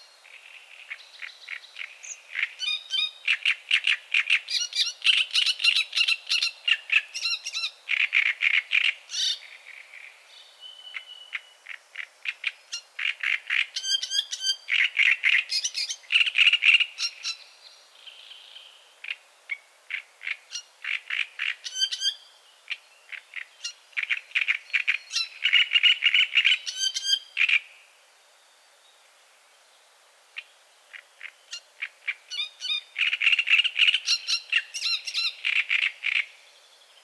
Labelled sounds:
Great Reed Warbler (Acrocephalus arundinaceus)
- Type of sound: song